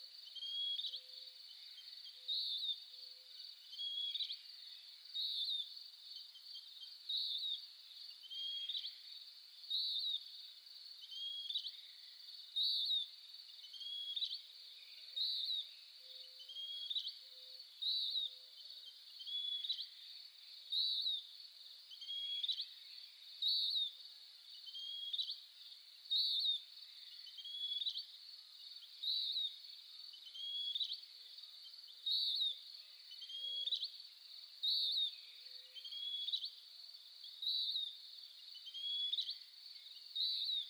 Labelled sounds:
Western Wood Pewee (Contopus sordidulus)
- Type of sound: dawn song